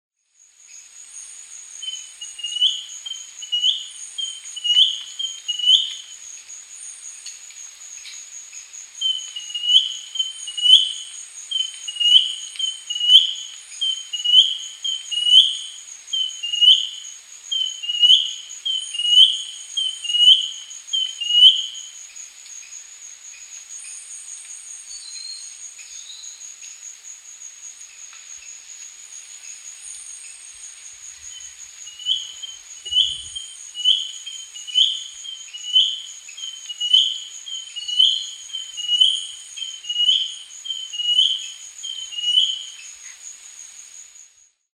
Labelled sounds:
Cinereous Mourner (Laniocera hypopyrra)
- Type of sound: song
- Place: Rio Grande area, Bolivar, Venezuela
- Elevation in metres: 100
- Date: 1994-02-13
- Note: ID certainty 100%. (Archiv. tape 7 side A track 25 seq. A)